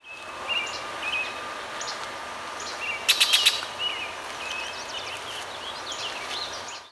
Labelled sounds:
Least Flycatcher (Empidonax minimus)
- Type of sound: song
- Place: Walden Ponds, Boulder County, Colorado, United States
- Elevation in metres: 1600
- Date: 2019-06-21 14:04
- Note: Natural vocalization from riparian area